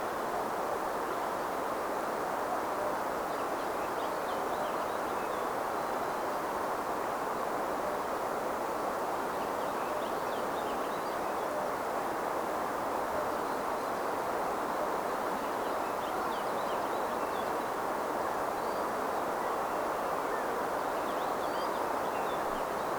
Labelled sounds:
Common Sandpiper (Actitis hypoleucos)
- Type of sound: song